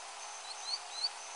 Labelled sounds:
Spotted Sandpiper (Actitis macularius)
- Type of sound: flight call, nocturnal flight call
- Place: Ahome, Sinaloa, Mexico
- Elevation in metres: 0
- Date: 2019-08-25 02:30
- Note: tascam Dr05